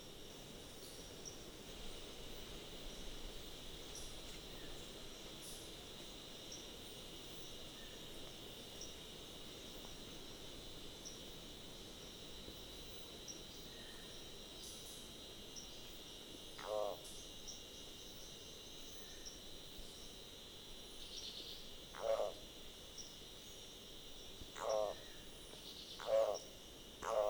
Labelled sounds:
Spot-billed Toucanet (Selenidera maculirostris)
- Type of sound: song